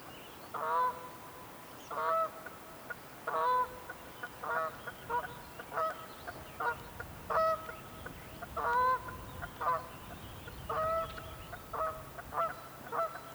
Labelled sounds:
Canada Goose (Branta canadensis)
- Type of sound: call
- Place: South Frontenac (near Perth Road), Frontenac County, Ontario, Canada
- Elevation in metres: 120
- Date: 2023-05-29 21:30